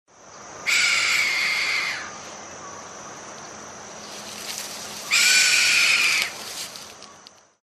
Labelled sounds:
Black Caracara (Daptrius ater)
- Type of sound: song
- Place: Tundayme (Valle del Quimi), El Pangui, Zamora Chinchipe, Ecuador
- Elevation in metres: 1000
- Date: 2021-06-15 08:00